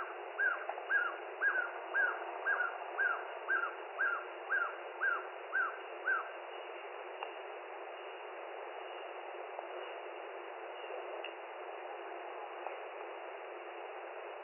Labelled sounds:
Amazonian Trogon (Trogon ramonianus)
- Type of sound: song